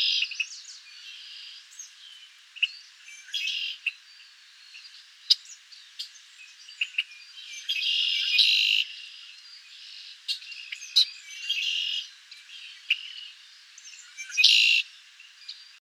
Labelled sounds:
Red-winged Blackbird (Agelaius phoeniceus)